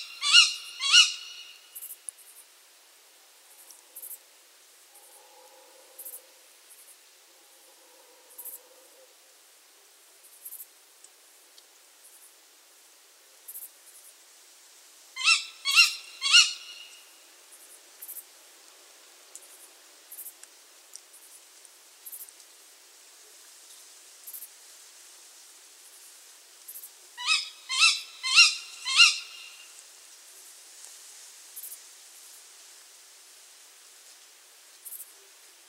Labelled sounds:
Tawny Owl (Strix aluco)
- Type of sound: call